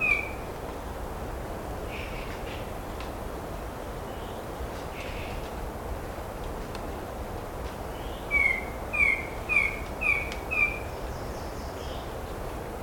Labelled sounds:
Uniform Antshrike (Thamnophilus unicolor)